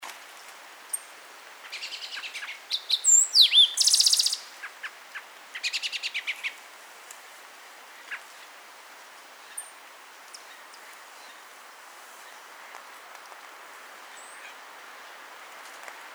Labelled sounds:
Collared Towhee (Pipilo ocai)
- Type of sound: song
- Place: Yuvila Rd, La Cumbre, Oaxaca, Mexico
- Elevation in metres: 2800
- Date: 2015-01-30 10:00
- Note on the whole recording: Response to playback from a bird perched near ground in brush on slope amid semi-humid pine-oak forest